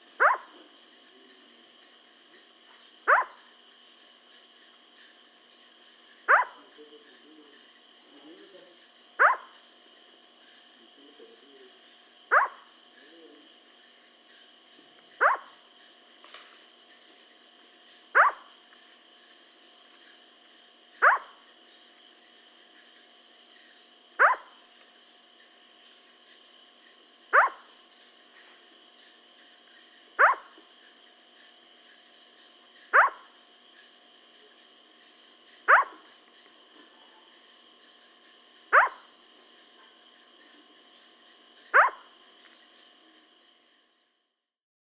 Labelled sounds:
Indian Scops Owl (Otus bakkamoena)
- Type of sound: song